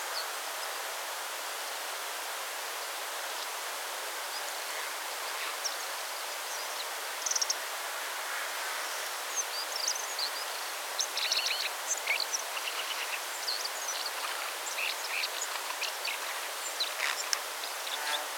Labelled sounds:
White-throated Redstart (Phoenicurus schisticeps)
- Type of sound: subsong